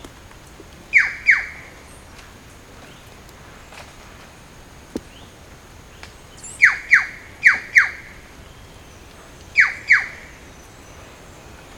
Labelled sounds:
Black-chested Jay (Cyanocorax affinis)
- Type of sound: call, song
- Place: near La Minca below RNA El Dorado, Sierra de Santa Marta, Magdalena, Colombia
- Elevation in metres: 800
- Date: 2016-04-03 07:00